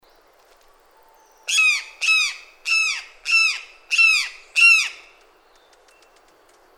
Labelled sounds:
Brown Jay (Psilorhinus morio)
- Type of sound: call
- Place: Puntarenas, Costa Rica
- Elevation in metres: 1400
- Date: 2013-05-27 11:40